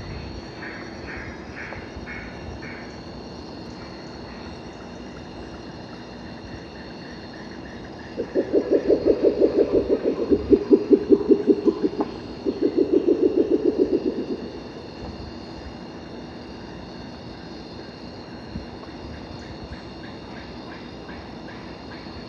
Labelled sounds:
Spectacled Owl (Pulsatrix perspicillata)
- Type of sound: song